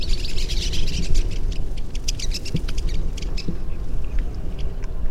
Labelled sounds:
Pine Siskin (Spinus pinus)
- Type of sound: flight call
- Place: San Miguel de Allende, Jardin Botanico, Mexico
- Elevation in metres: 1900
- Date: 2015-11-08 10:00